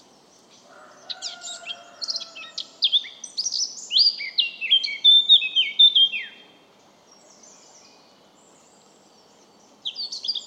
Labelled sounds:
Eurasian Blackcap (Sylvia atricapilla)
- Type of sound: song